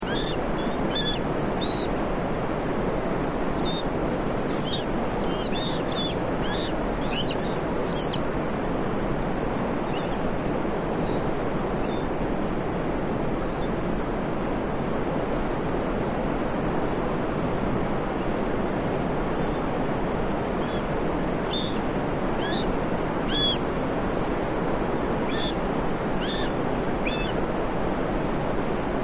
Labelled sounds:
Variable Hawk (Geranoaetus polyosoma)
- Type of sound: call
- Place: Obrajes, 40 minutes downstream from Pelechuco, La Paz, Bolivia
- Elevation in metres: 3300
- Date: 1994-01-21 10:00
- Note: Or Puna Hawk Buteo poecilochrous. Two adults and an immature circling and quarreling along the rock face